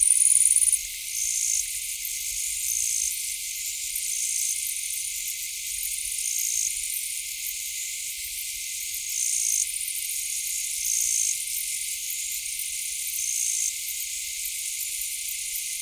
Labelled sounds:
Upland Green Bush-cricket (Tettigonia cantans)